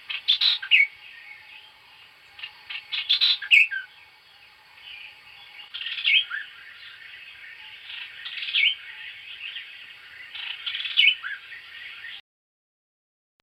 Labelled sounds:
Marsh Babbler (Pellorneum palustre)
- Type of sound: song